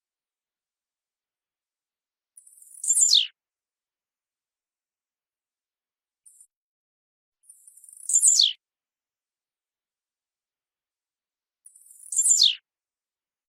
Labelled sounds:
Blue-black Grassquit (Volatinia jacarina)
- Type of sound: Canto mateiro